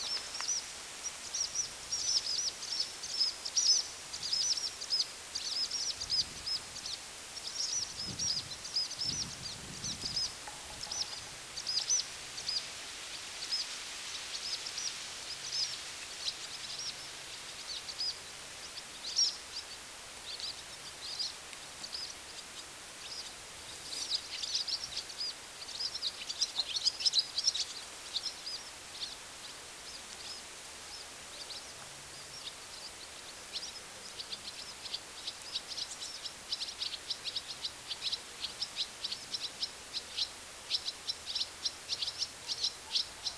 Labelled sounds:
Barn Swallow (Hirundo rustica)
- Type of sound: alarm call